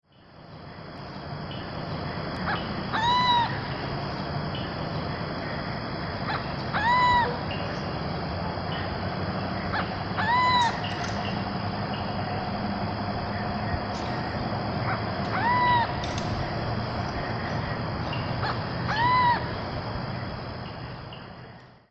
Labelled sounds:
Burrowing Owl (Athene cunicularia)
- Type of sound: song
- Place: Parque Barigui, Curitiba - Paraná State, Brazil
- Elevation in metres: 934
- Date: 2011-10-17 21:50